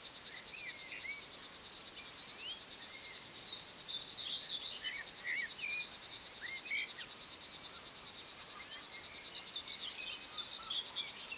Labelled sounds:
River Warbler (Locustella fluviatilis)
- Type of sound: song